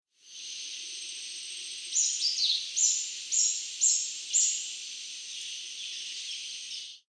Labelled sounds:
Yellow-margined Flatbill (Tolmomyias flavotectus)
- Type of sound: song
- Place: La Selva biological station, Heredia, Costa Rica
- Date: 2010-03-13 16:45